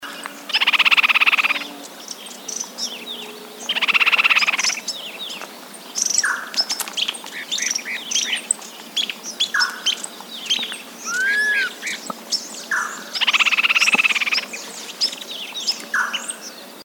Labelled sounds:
Suiriri Flycatcher (Suiriri suiriri)
- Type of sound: call
- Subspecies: suiriri
- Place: San Jose de las Salinas, Cordoba, Argentina
- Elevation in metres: 190
- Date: 2006-12-18 11:06
- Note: Responding to a pygmy-owl imitation